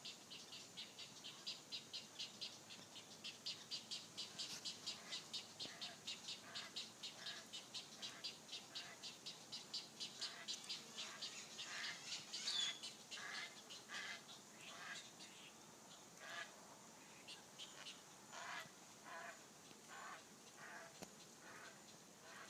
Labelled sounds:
Great Egret (Ardea alba)
- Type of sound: begging call
- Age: juvenile
- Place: Parker, La Paz County, Arizona, United States
- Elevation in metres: 110
- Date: 2015-05-28 12:30
- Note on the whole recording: Small rookery with a few Great Egret and a few Great Blue Heron nests. Recording is unmodified and the birds are in the nest about 30ft up in a Eucalyptus tree. Temp was about 95F and sunny